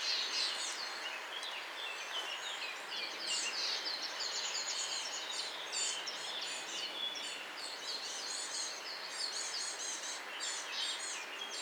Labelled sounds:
Willow Tit (Poecile montanus)